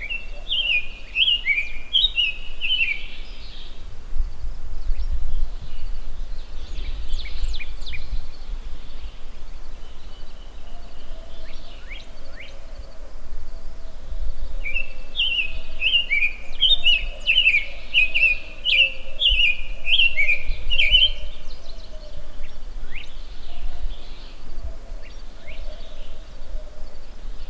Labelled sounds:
Summer Tanager (Piranga rubra)
- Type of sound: song